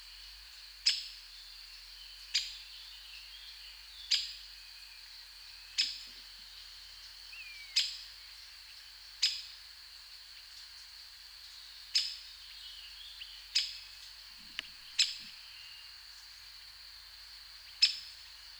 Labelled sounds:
Great Spotted Woodpecker (Dendrocopos major)
- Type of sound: call
- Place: Galez, Hautes-Pyrénées, Occitanie, France
- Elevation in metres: 460
- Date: 2020-05-02 17:36